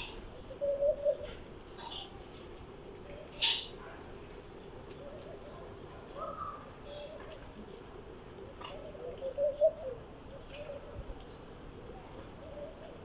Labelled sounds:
Compact Weaver (Ploceus superciliosus)